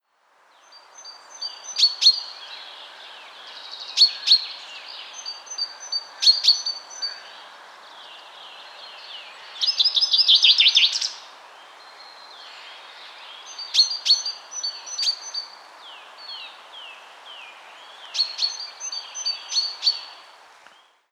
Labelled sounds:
Common Chaffinch (Fringilla coelebs)
- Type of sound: call, song
- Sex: male
- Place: Tychy, Tychy, śląskie, Poland
- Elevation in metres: 260
- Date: 2019-03-06 11:00
- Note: Mixed forest, high pass filter 1800 Hz, low pass filter 6500 Hz, ZOOM H1